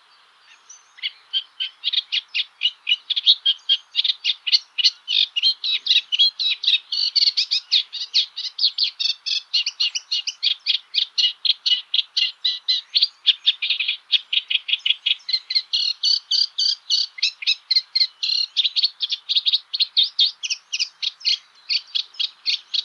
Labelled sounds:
Eurasian Reed Warbler (Acrocephalus scirpaceus)
- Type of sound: song